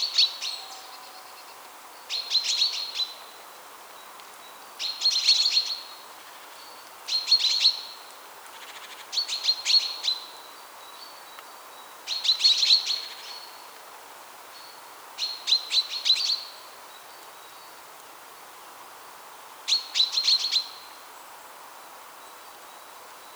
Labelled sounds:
Common Chaffinch (Fringilla coelebs)
- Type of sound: alarm call